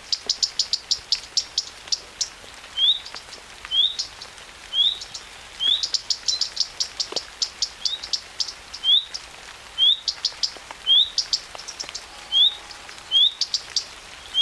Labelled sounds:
Common Redstart (Phoenicurus phoenicurus)